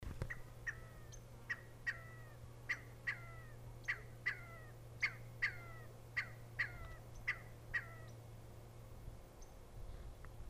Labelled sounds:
Scaled Quail (Callipepla squamata)
- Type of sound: call
- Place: Carlson Canyon, Cochise County, Arizona, United States
- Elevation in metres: 1400
- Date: 2016-05-01 16:30